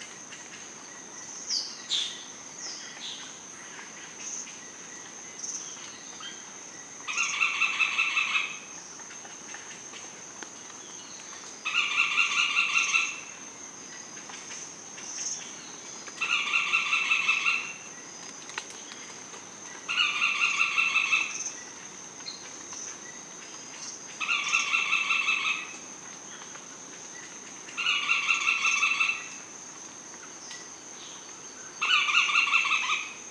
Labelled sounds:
White-eyed Foliage-gleaner (Automolus leucophthalmus)
- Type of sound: song